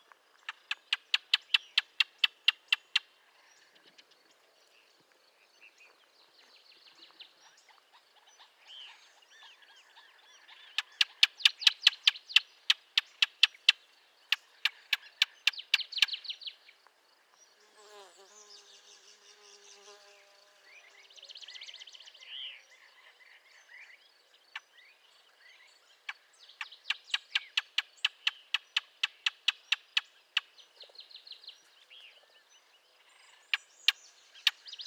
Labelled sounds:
Cactus Wren (Campylorhynchus brunneicapillus)
- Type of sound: call